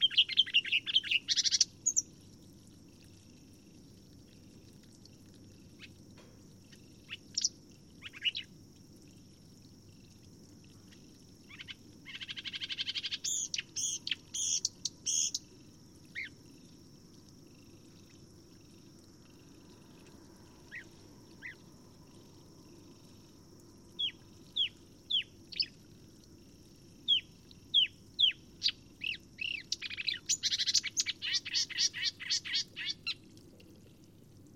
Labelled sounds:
Marsh Warbler (Acrocephalus palustris)
- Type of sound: song